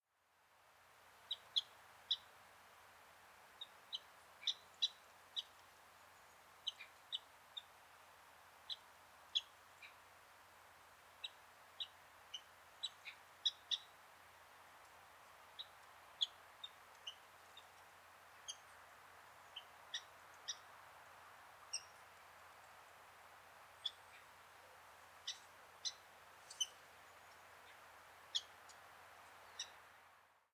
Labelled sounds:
Water Rail (Rallus aquaticus)
- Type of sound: call
- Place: Limoges, Haute-Vienne, Nouvelle-Aquitaine, France
- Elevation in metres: 220
- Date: 2020-01-15 13:04